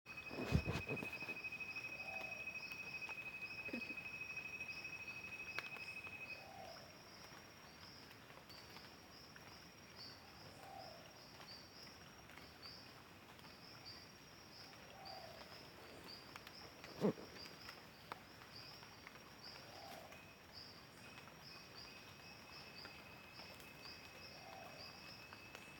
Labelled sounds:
Plumbeous Pigeon (Patagioenas plumbea)
- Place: Reserva Natural Manantial de la Aurora, Lebrija, Santander, Colombia
- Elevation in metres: 1000
- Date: 2022-07-11 08:30